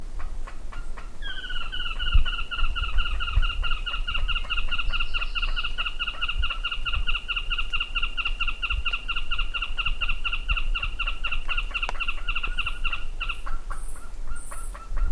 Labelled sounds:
Chusquea Tapaculo (Scytalopus parkeri)
- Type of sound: territorial vocalisation?
- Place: Tapichalaca Reserve, Ecuador
- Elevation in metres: 2600